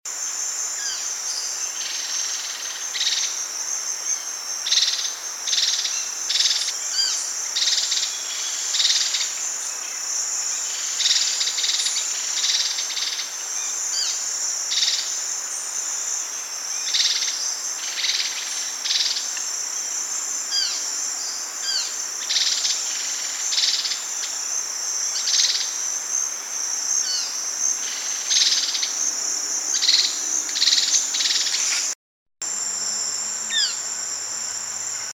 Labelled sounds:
White-flanked Antwren (Myrmotherula axillaris)
- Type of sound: call
- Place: Presidente Figueiredo. Lages Ecological Park, Brazil
- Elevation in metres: 120
- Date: 2001-07-05 08:00
- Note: Beside an igarapé in terra firme forest. Natural calls by two birds low down in fairly open understory - one seen: wings rufous with dots on tips of coverts - grey face - below buffy with white flanks